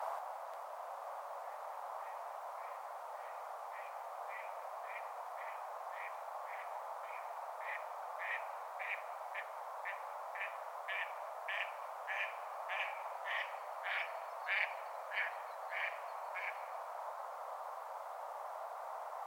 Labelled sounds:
Mallard (Anas platyrhynchos)
- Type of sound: flight call
- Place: Siebentischwald, Augsburg, Bavarian Swabia, Bavaria -rewe.tassi 1, Germany
- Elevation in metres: 500
- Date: 2016-03-14 19:00